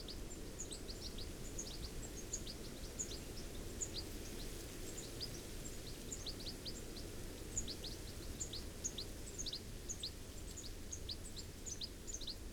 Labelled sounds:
European Goldfinch (Carduelis carduelis)